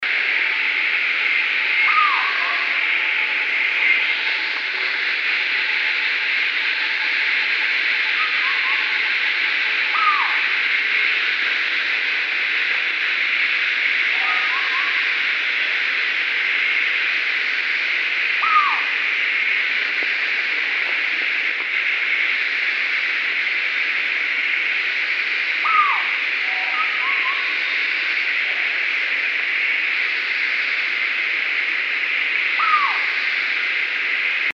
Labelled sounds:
Bornean Banded Pitta (Hydrornis schwaneri)
- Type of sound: song
- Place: Bakalalan to Mt Murud trail, Sarawak, Malaysia
- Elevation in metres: 1260
- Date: 2014-04-13 10:08
- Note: This seemed to be a female vocalising (the male was not seen, though a pair was present), but I could not be 100% sure of that. I believe this was the same bird as XC175291